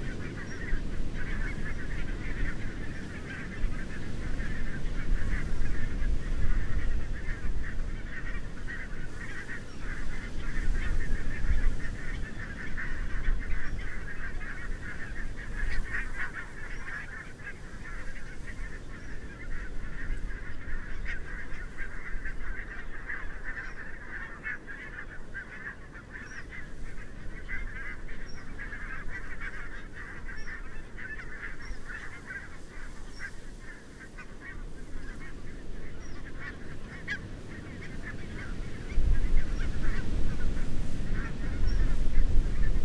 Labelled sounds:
Barnacle Goose (Branta leucopsis)